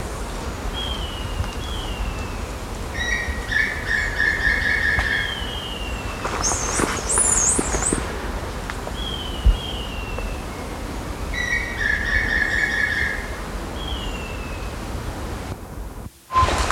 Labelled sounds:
Wattled Brushturkey (Aepypodius arfakianus)
- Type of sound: call
- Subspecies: arfakianus
- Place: Japan Camp, Arfak Mts., Vogelkop, Papua, Indonesia
- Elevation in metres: 2200